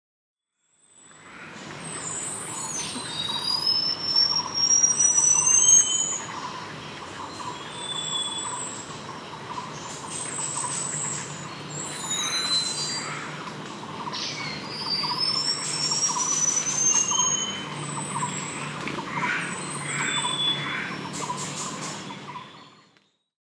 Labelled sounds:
Rufous-browed Flycatcher (Anthipes solitaris)
- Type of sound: song
- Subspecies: malayana
- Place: Fraser's Hill, Pahang, Malaysia
- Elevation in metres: 1200
- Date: 2019-09-15 10:00